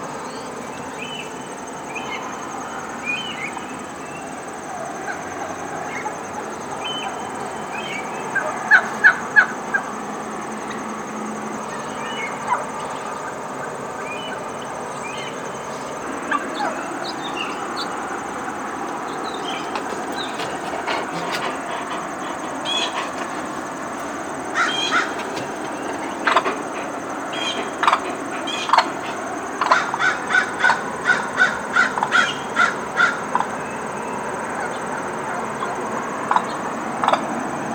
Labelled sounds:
Wild Turkey (Meleagris gallopavo)